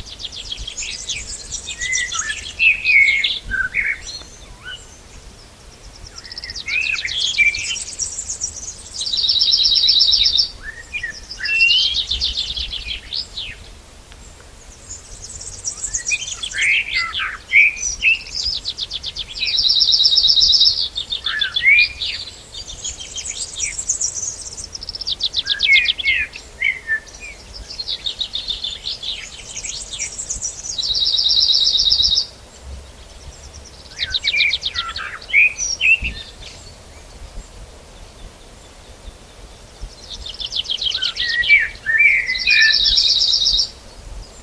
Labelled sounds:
Cirl Bunting (Emberiza cirlus)
- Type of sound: song